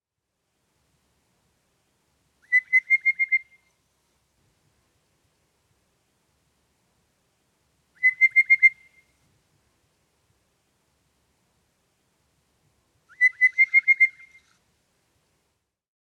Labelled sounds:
Red-browed Pardalote (Pardalotus rubricatus)
- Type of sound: song
- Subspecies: rubricatus
- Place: Bowra Station, near Cunnamulla, Queensland, Australia
- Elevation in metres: 200
- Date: 2018-08-20 09:00